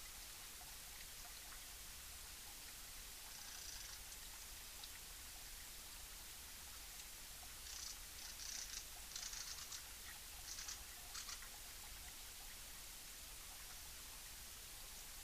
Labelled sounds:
Mistle Thrush (Turdus viscivorus)